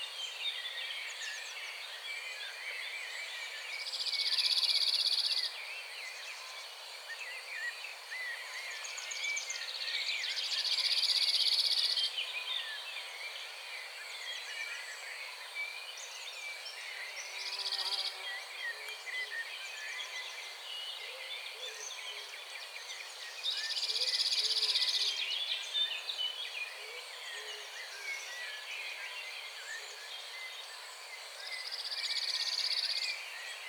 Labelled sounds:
Cirl Bunting (Emberiza cirlus)
- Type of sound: song